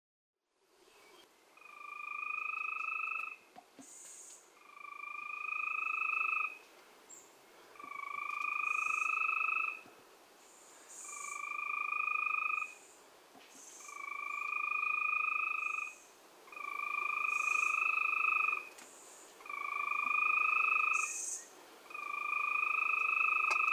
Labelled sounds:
Spillmann's Tapaculo (Scytalopus spillmanni)
- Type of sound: song
- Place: El Palmar - arriba del Silencio, Corregimiento de Juntas, Ibagué, Tolima, Colombia
- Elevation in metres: 2600
- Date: 2017-10-19 11:28